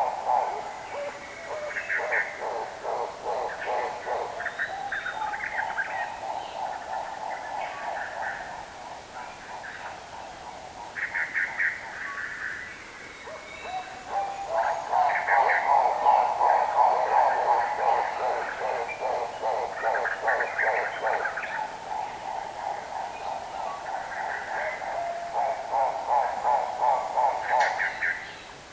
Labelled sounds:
Livingstone's Turaco (Tauraco livingstonii)
- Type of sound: call